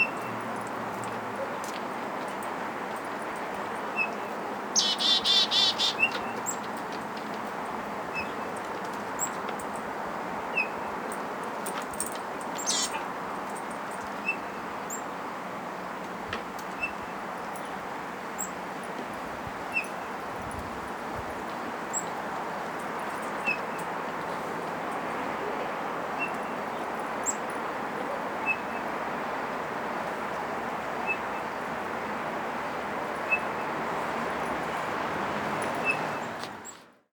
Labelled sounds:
Townsend's Solitaire (Myadestes townsendi)
- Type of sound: call